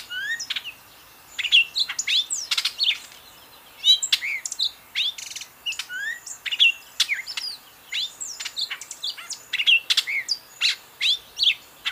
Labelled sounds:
Hooded Oriole (Icterus cucullatus)